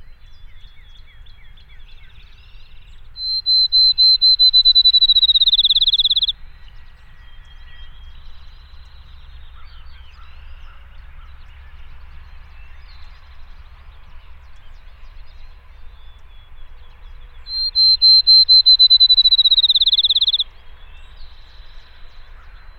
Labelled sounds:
Field Sparrow (Spizella pusilla)
- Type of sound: song